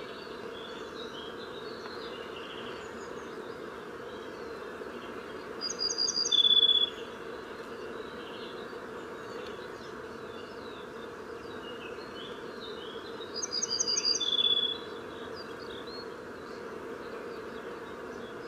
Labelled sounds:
Ortolan Bunting (Emberiza hortulana)
- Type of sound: song